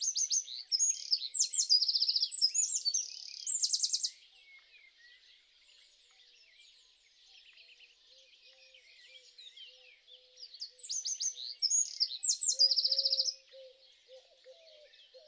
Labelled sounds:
Common Blackbird (Turdus merula)